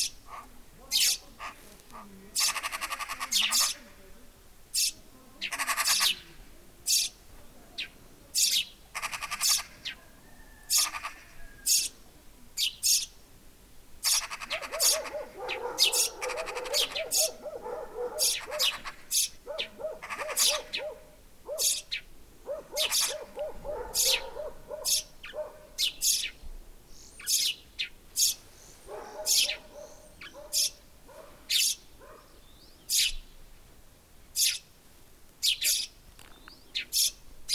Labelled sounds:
Eurasian Tree Sparrow (Passer montanus)